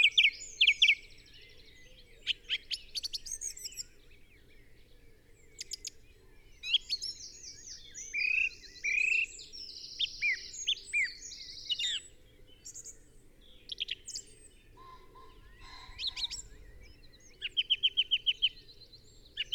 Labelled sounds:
Song Thrush (Turdus philomelos)
- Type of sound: song